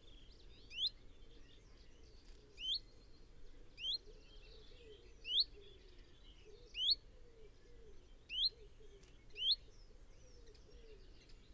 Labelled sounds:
Common Chiffchaff (Phylloscopus collybita)
- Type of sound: call